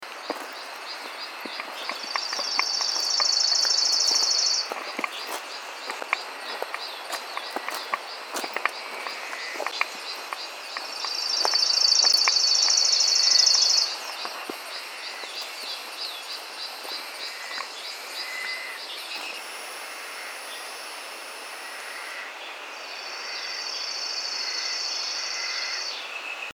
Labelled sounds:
Emei Leaf Warbler (Phylloscopus emeiensis)
- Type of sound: song
- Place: Longcanggou, Yingjing, Sichuan, China
- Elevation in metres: 1200
- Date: 2013-05-26 12:27